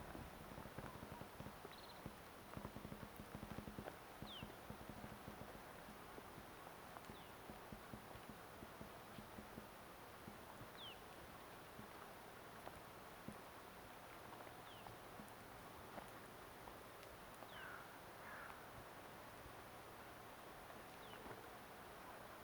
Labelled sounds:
Snow Bunting (Plectrophenax nivalis)
- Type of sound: flight call
- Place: Hel, Powiat pucki, Pomorskie, Poland
- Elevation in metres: 20
- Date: 2021-11-12 09:00